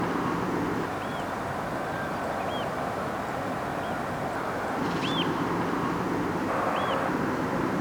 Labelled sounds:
Eurasian Oystercatcher (Haematopus ostralegus)
- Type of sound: nocturnal flight call
- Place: Savigny-sur-Orge, Essonne, Île-de-France, France
- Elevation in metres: 50
- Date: 2020-04-07 03:23
- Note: Ceci est un montage. J'ai pris les meilleurs cris entre le PàS stéréo et la parabole. Les deux dispositifs marchaient ce soir-là